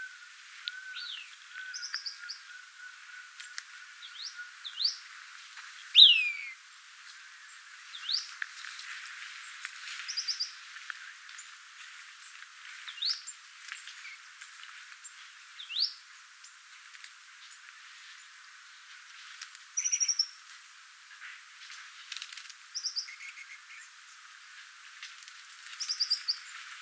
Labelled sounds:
Red-hooded Tanager (Piranga rubriceps)
- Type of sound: song
- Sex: male
- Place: Cajamarca, Tolima, Colombia
- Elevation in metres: 2900
- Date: 2013-03-25 10:37
- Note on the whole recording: Ref: OHM381. Male in flight, perch in treetop on forest edge